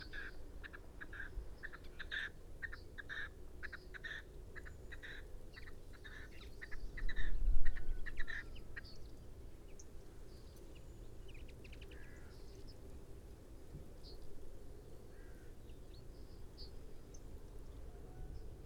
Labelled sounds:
Red-legged Partridge (Alectoris rufa)
- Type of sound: song
- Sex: male
- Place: Ryedale District (near West Lutton), North Yorkshire, England, United Kingdom
- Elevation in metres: 100
- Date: 2015-03-15 07:19
- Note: Red-legged partridge song ... not filtered ... parabolic